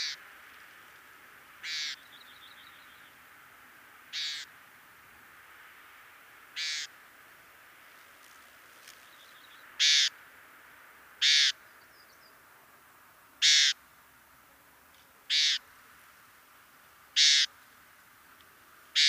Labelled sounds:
Bewick's Wren (Thryomanes bewickii)
- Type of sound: call